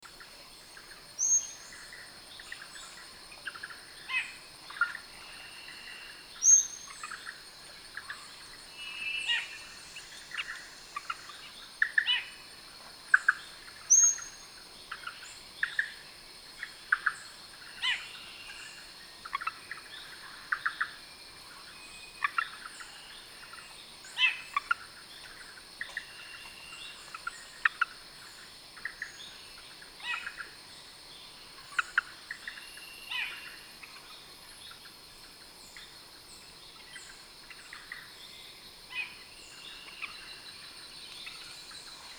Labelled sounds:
White-eyed Thrush (Turdus jamaicensis)
- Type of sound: call
- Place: Silver Hill Gap, St. Andrew, Jamaica
- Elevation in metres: 1100
- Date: 2016-03-16 18:20
- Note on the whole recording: natural vocalization; two call types at dusk from a bird perched at mid-height in tall, humid montane forest